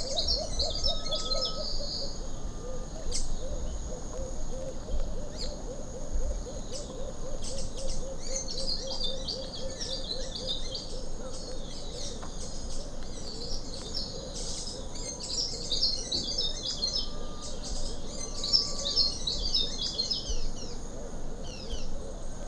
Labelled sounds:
Palau Fantail (Rhipidura lepida)
- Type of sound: song